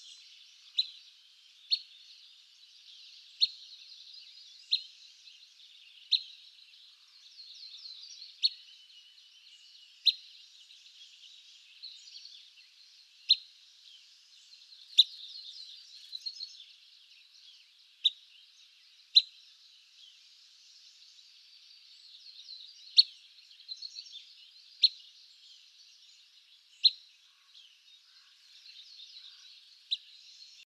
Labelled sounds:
Hammond's Flycatcher (Empidonax hammondii)
- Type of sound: call